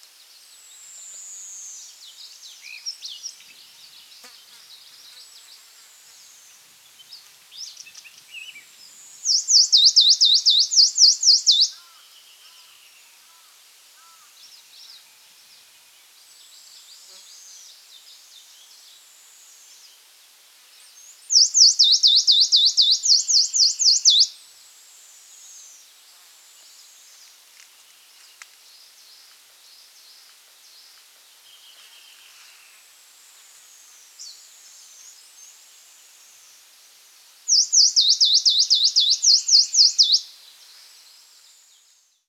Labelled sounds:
Claudia's Leaf Warbler (Phylloscopus claudiae)
- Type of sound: song